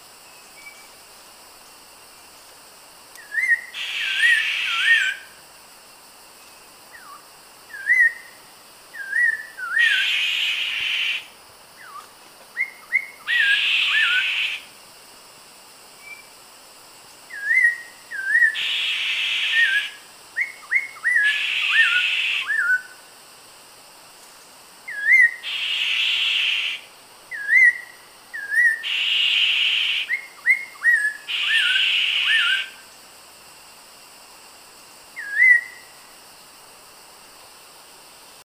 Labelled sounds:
Chestnut-hooded Laughingthrush (Pterorhinus treacheri)
- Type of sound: song